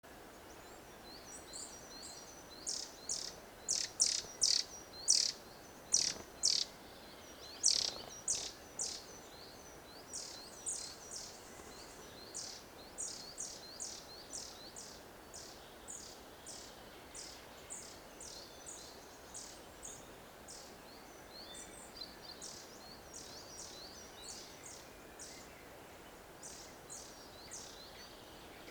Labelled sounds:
Long-tailed Tit (Aegithalos caudatus)
- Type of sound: call
- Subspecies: alpinus
- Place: Lerik, Ardabil Province, Azerbaijan
- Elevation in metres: 1100
- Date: 2019-04-05 18:30